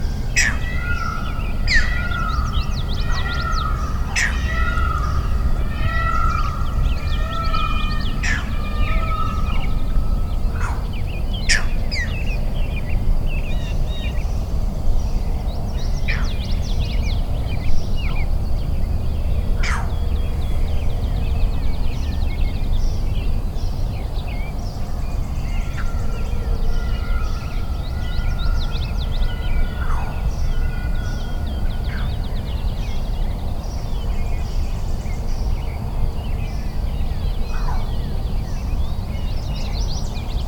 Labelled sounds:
Green Heron (Butorides virescens)
- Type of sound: call
- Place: Michigan, Macomb County, United States
- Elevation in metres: 250
- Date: 2008-06-24
- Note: Near possible nest site